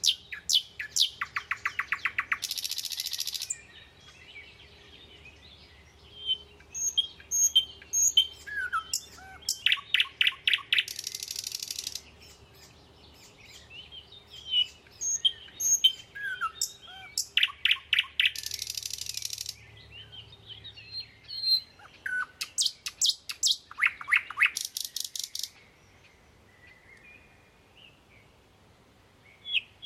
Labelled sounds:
Thrush Nightingale (Luscinia luscinia)
- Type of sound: song